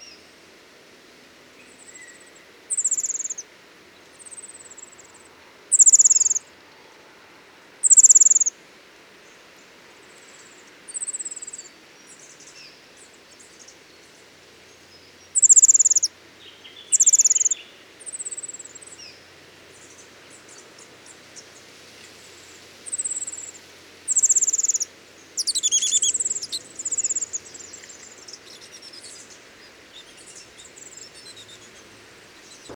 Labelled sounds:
Superb Fairywren (Malurus cyaneus)
- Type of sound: Alarm call